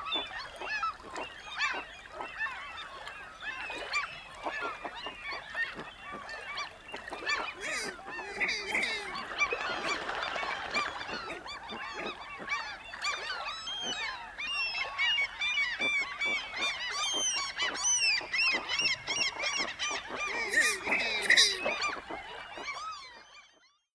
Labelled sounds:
Red-breasted Merganser (Mergus serrator)